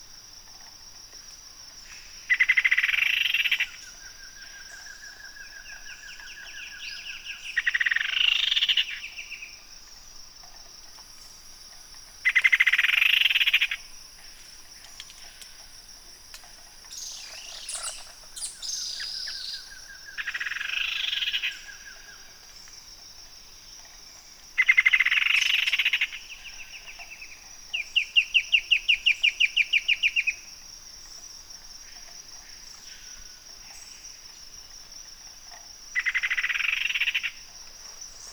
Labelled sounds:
Rusty-winged Antwren (Herpsilochmus frater)
- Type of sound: song